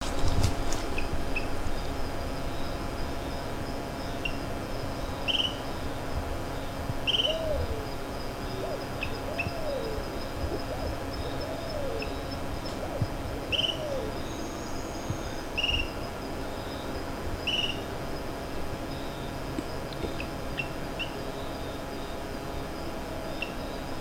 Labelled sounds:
Eared Pygmy Tyrant (Myiornis auricularis)
- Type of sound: call, song
- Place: Viana, Espírito Santo, Brazil
- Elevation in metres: 150
- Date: 2017-09-09 07:30